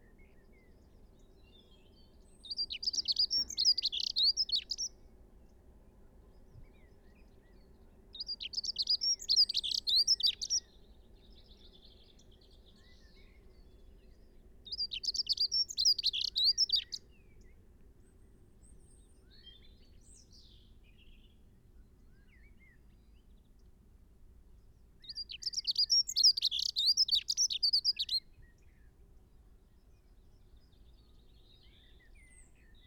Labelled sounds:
Dunnock (Prunella modularis)
- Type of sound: song